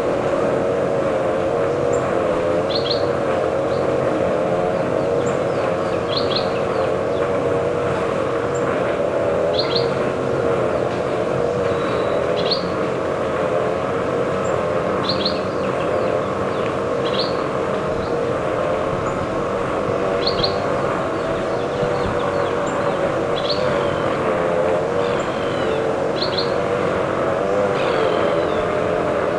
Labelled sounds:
Yellow-throated Euphonia (Euphonia hirundinacea)
- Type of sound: call